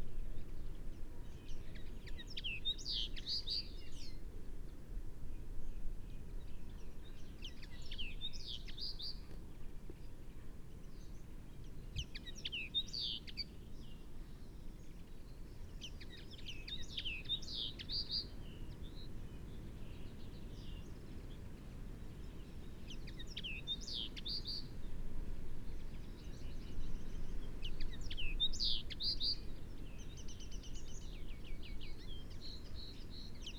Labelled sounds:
Common Linnet (Linaria cannabina)